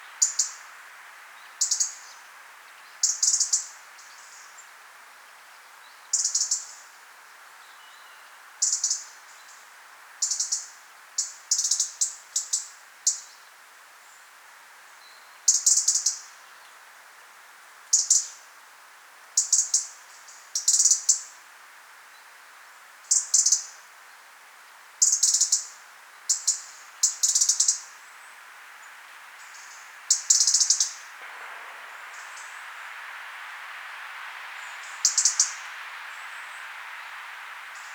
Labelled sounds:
European Robin (Erithacus rubecula)
- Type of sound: call
- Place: Lège-Cap-Ferret, Gironde, Nouvelle-Aquitaine, France
- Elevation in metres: 10
- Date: 2018-10-17 08:30